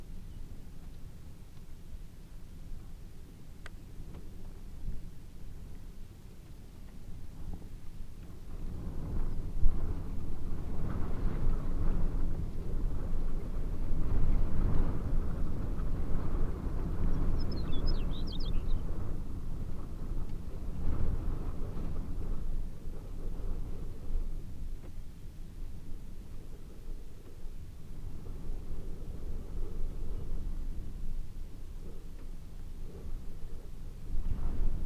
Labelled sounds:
Chestnut-collared Longspur (Calcarius ornatus)
- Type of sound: song
- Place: Kevin Rim, Toole County, Montana, United States
- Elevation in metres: 1200
- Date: 2015-04-20 14:58